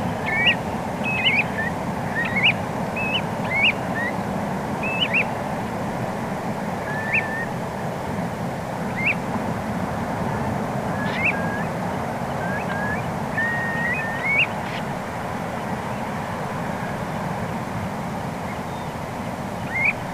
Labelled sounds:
Common Ringed Plover (Charadrius hiaticula)
- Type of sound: nocturnal flight call